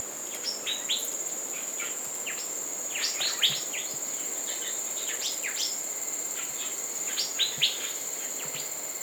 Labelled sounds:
Melanesian Whistler (Pachycephala chlorura)
- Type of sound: song
- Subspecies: chlorura
- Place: Ipota gardens, Vanuatu
- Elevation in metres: 45
- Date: 2020-12-26 14:54